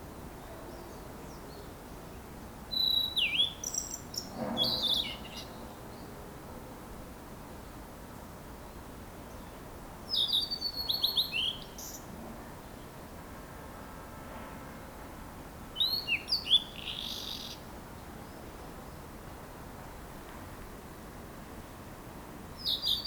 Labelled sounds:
Blue-and-white Flycatcher (Cyanoptila cyanomelana)
- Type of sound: song